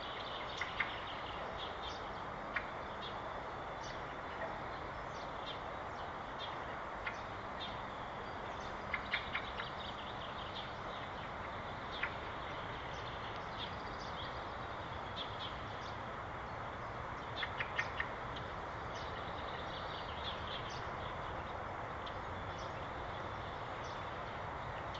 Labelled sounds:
Fieldfare (Turdus pilaris)
- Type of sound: call